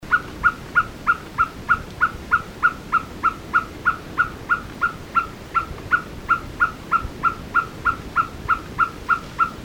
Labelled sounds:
Blackish Tapaculo (Scytalopus latrans)
- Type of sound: song
- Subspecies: latrans
- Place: Pichincha: Loma Yanayacu Polylepis forest, Volcán Pichincha, Ecuador
- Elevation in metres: 3750
- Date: 1992-03-07